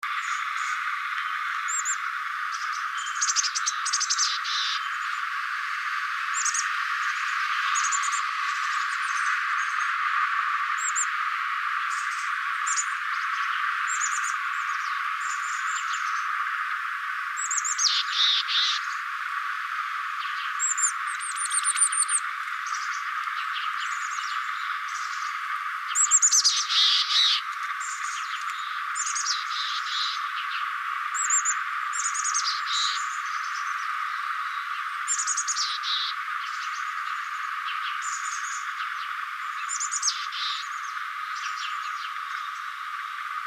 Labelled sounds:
Mountain Chickadee (Poecile gambeli)
- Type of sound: call, song
- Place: University of Wyoming (near Laramie), Albany, Wyoming, United States
- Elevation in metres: 2200
- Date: 2013-03-10 08:00